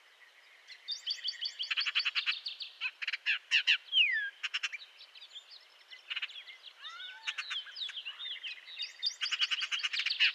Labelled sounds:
Bullock's Oriole (Icterus bullockii)